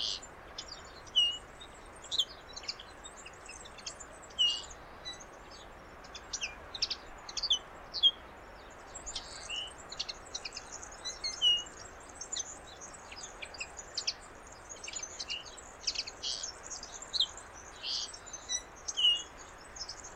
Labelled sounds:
Common Linnet (Linaria cannabina)
- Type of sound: song